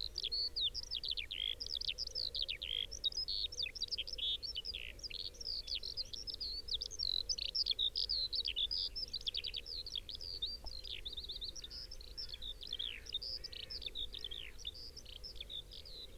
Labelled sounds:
Eurasian Skylark (Alauda arvensis)
- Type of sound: song